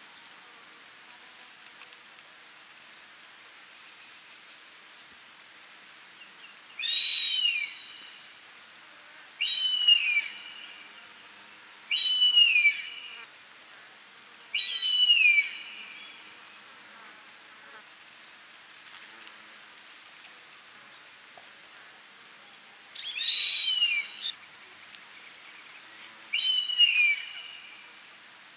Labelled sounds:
Harpy Eagle (Harpia harpyja)
- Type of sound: call